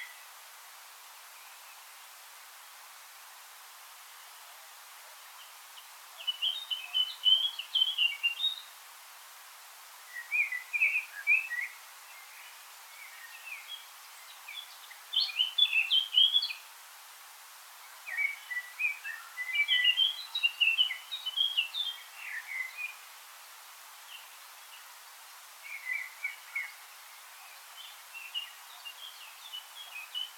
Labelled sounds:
Eurasian Blackcap (Sylvia atricapilla)
- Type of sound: song